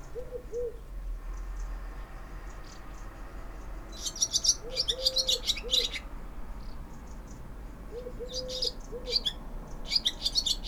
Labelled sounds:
Barn Swallow (Hirundo rustica)
- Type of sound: call